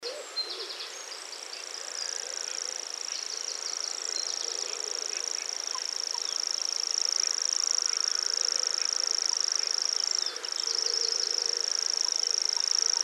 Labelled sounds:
Common Grasshopper Warbler (Locustella naevia)
- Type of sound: song
- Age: adult
- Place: East Bank, Cley NNT Reserve, North Norfolk District, Norfolk, England, United Kingdom
- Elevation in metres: 0
- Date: 2021-07-11 06:15